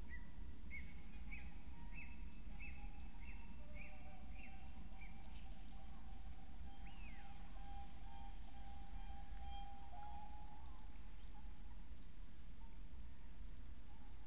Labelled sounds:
Greater Spotted Eagle (Clanga clanga)